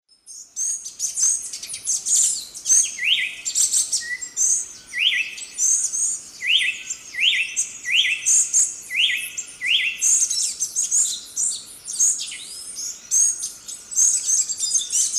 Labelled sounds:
Ochre-breasted Tanager (Chlorothraupis stolzmanni)
- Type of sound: dawn song
- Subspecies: stolzmanni
- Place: Cotopaxi: Las Palmas-La Chala, Ecuador
- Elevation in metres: 1700